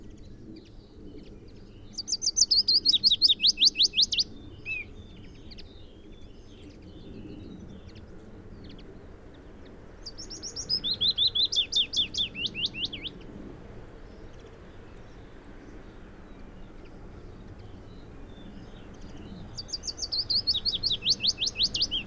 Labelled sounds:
Willow Warbler (Phylloscopus trochilus)
- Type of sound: song
- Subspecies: trochilus
- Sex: male
- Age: adult
- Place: Ryedale District (near West Lutton), North Yorkshire, England, United Kingdom
- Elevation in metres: 90
- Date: 2022-05-11 07:03